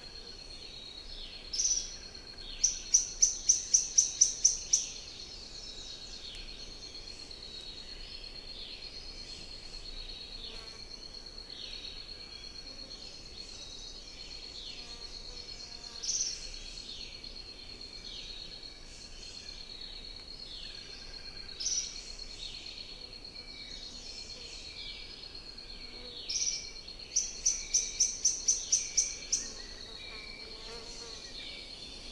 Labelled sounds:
Ochre-breasted Foliage-gleaner (Anabacerthia lichtensteini)
- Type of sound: song